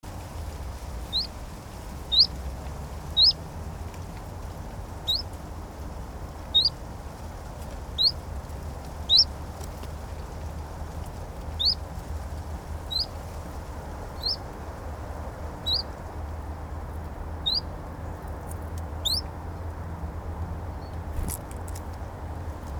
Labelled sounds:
Common Chiffchaff (Phylloscopus collybita)
- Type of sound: call
- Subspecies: abietinus
- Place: Cheboksary, gorod Cheboksary, Республика Чувашская - Чувашия, Russian Federation
- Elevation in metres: 190
- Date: 2013-09-18 13:00